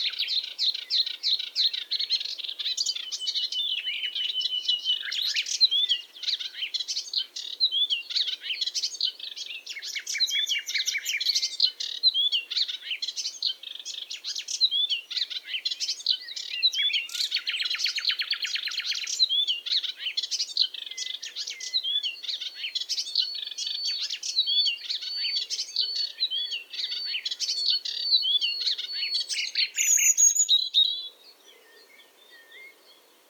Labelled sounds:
Melodious Warbler (Hippolais polyglotta)
- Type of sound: song